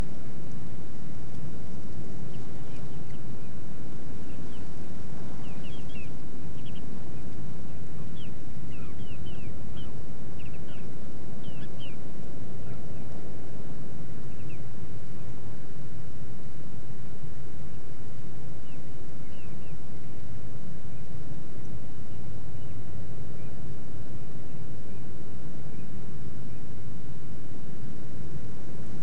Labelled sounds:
Ruddy Turnstone (Arenaria interpres)
- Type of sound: nocturnal flight call
- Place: Tacumshane, Wexford, County Wexford, Ireland
- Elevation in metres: 0
- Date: 2022-04-17 02:00